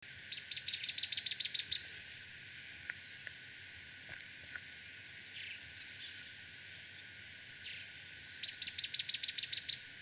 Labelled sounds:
Streaked Xenops (Xenops rutilans)
- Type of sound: song
- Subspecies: chapadensis
- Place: Ananás, Tocantins, Brazil
- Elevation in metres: 200
- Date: 2019-02-22 05:30